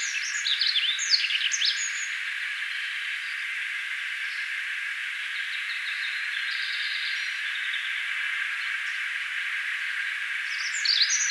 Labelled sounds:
Olive-backed Pipit (Anthus hodgsoni)
- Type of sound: song